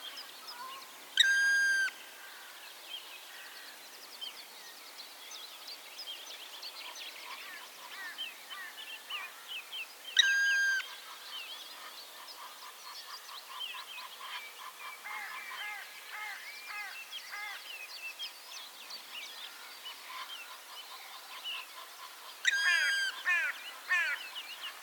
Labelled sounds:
Black Woodpecker (Dryocopus martius)
- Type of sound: call
- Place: Kalmthout, Antwerpen, Vlaanderen, Belgium
- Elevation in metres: 30
- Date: 2019-04-07 00:00